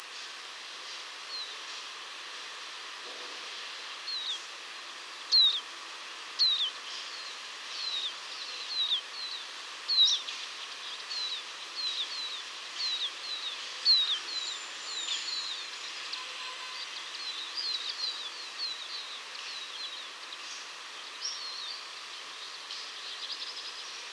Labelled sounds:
Eurasian Siskin (Spinus spinus)
- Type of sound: flight call
- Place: Plaça Vila VNG - Catalunya, Spain
- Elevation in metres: 20
- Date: 2021-10-26 08:06